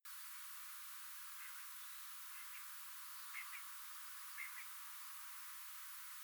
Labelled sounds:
Common Quail (Coturnix coturnix)
- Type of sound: nocturnal flight call
- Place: Angers, Maine-et-Loire, Pays de la Loire, France
- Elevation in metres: 40
- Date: 2020-04-22 06:00